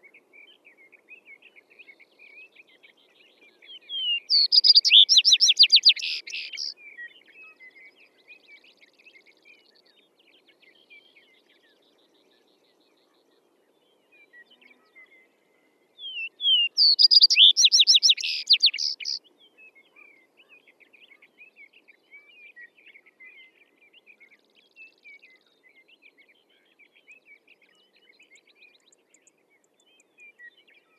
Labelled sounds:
Vesper Sparrow (Pooecetes gramineus)
- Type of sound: song